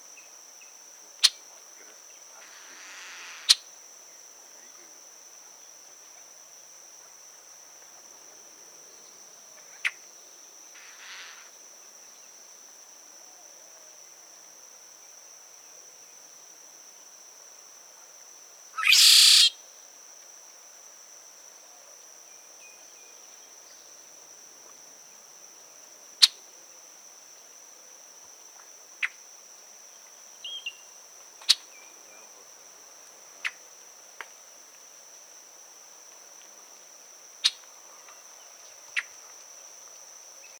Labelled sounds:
Red-shouldered Blackbird (Agelaius assimilis)
- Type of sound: call